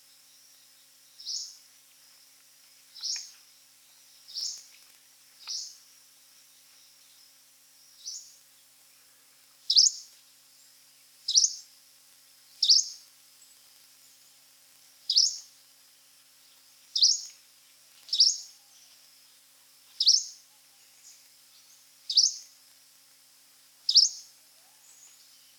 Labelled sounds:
Greenish Warbler (Phylloscopus trochiloides)
- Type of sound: call